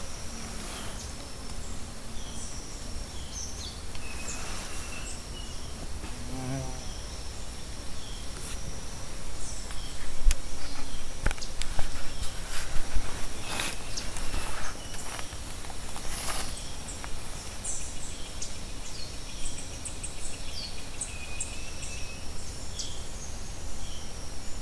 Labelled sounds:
Emerald Tanager (Tangara florida)
- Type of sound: call